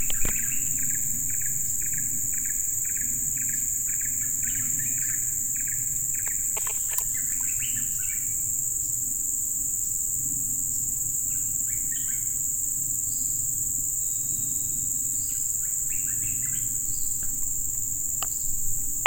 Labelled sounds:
Olive-winged Bulbul (Pycnonotus plumosus)
- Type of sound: song
- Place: Klias Forest Reserve, Beaufort, Sabah, Malaysia
- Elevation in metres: 20
- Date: 2019-05-10 09:30